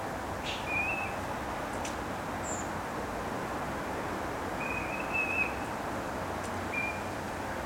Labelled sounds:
European Golden Plover (Pluvialis apricaria)
- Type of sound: nocturnal flight call
- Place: Dunkerque, Nord, Hauts-de-France, France
- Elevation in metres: 10
- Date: 2020-11-06 22:05